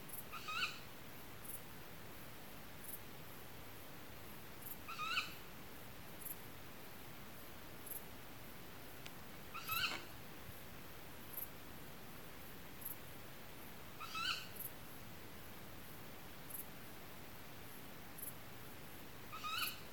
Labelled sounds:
Tawny Owl (Strix aluco)
- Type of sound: call
- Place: Logonna-Daoulas, Finistère, Bretagne, France
- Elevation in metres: 40
- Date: 2017-08-05 04:30
- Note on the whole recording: Enregistrement un peu augmenté en intensité. Petit bois. Je pense à une chouette hulotte peut être juvénile mais sans aucune certitude